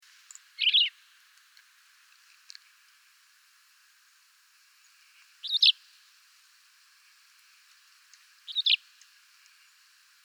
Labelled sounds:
Cassin's Finch (Haemorhous cassinii)
- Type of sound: call
- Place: Crest Trail, Chiricahua Mountains, United States
- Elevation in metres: 2700
- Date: 2020-10-18 09:48